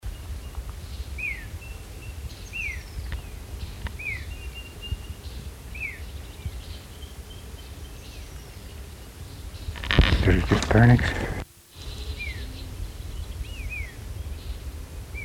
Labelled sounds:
Santa Marta Bush Tyrant (Myiotheretes pernix)
- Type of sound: dawn song
- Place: Magdalena: San Lorenzo ridge, Sierra Nevada de Santa Marta, Colombia
- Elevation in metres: 2580
- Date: 2007-02-04 06:05
- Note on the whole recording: Humid forest. Krabbe (2008) cut 1. Tape reference: B 193-195, 196-212. adm: original info on background species: Scytalopus latebricola (calls) Synallaxis fuscorufa (song and calls) Mecocerculus leucophrys (song) Patagioenas fasciata (song) Grallaria rufula (song)